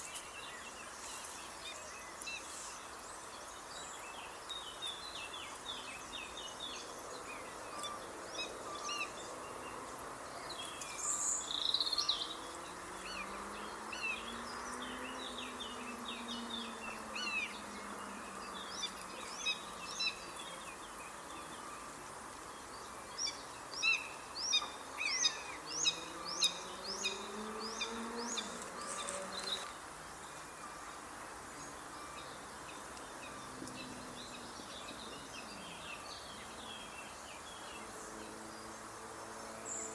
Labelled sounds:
Common Buzzard (Buteo buteo)